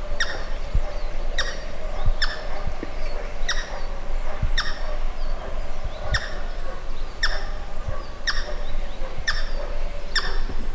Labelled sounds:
Brown Eared Pheasant (Crossoptilon mantchuricum)
- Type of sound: call